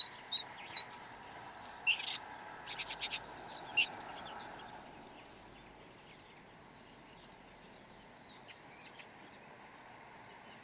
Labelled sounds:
Red-backed Shrike (Lanius collurio)